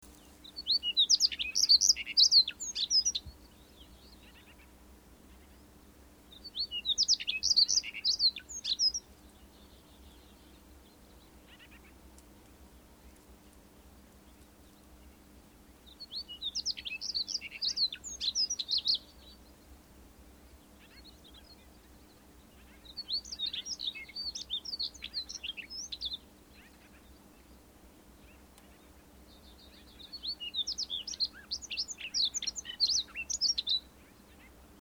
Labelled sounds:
Himalayan Rubythroat (Calliope pectoralis)
- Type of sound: song
- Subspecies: ballioni
- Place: Gaish, Kosmostantsia, Ile Alatau State National Park, Kazakhstan
- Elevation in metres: 3000
- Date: 2007-05-15